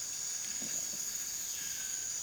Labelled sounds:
Screaming Piha (Lipaugus vociferans)
- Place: CNRS Nouragues Research Station, French Guiana
- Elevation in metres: 190
- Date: 2022-11-17 06:30